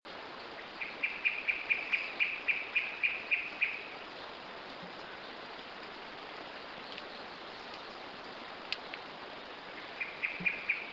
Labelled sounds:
White-collared Foliage-gleaner (Anabazenops fuscus)
- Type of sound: song
- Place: Alto Warnow, Parque Nacional da Serra do Itajaí, Indaial, Santa Catarina, Brazil
- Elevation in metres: 500
- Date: 2007-07-13